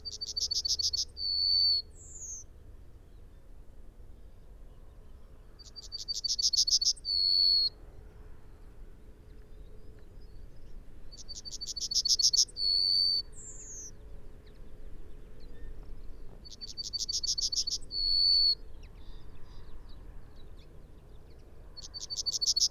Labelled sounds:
Yellowhammer (Emberiza citrinella)